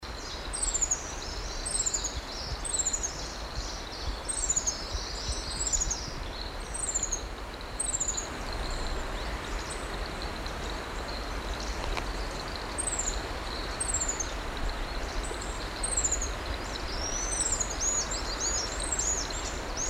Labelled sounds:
Mountain Wren (Troglodytes solstitialis)
- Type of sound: call
- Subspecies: solitarius
- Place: Colombia Finca La Carbonera (canon del rio Toche), Tolima, Colombia
- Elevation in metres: 2800
- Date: 1998-06-08 08:32